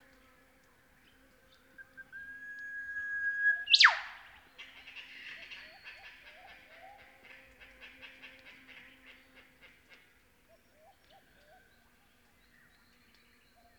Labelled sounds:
Eastern Whipbird (Psophodes olivaceus)
- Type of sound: song
- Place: Boompa, Fraser Coast Regional, Queensland, Australia
- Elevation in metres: 180
- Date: 2007-10-26 05:00